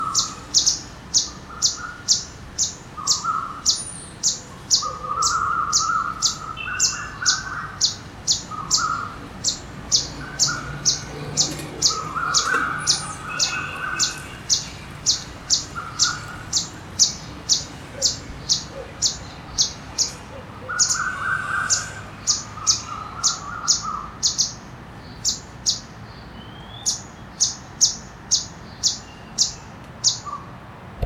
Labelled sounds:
Grey-headed Canary-flycatcher (Culicicapa ceylonensis)
- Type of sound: call
- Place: Nakhon Pathom, Amphoe Mueang Nakhon Pathom, Chang Wat Nakhon Pathom, Thailand
- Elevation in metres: 0
- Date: 2021-01-18 18:30